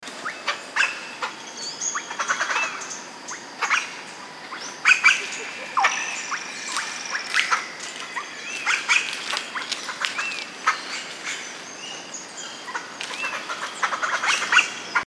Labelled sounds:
Russet-backed Oropendola (Psarocolius angustifrons)
- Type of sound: call
- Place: Rancho Grande, Parque Nacional Henri Pittier, Aragua, Venezuela
- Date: 2006-12-19 07:30